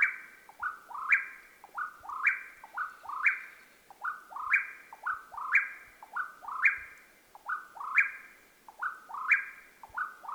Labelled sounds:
Mexican Whip-poor-will (Antrostomus arizonae)
- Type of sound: call